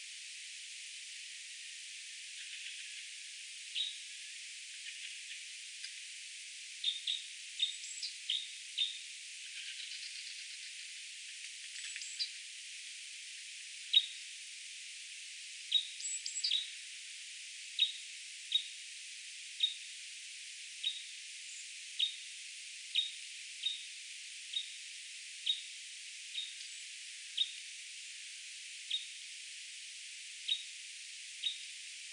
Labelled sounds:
Red Crossbill (Loxia curvirostra)
- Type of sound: call